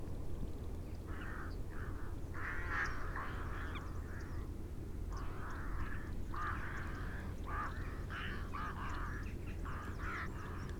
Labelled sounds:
Rook (Corvus frugilegus)
- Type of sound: call, flight call
- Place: Ryedale District (near Helperthorpe), North Yorkshire, England, United Kingdom
- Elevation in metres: 100
- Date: 2015-12-21 08:34
- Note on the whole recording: Rook flock calls ... not filtered ... parabolic ... background noise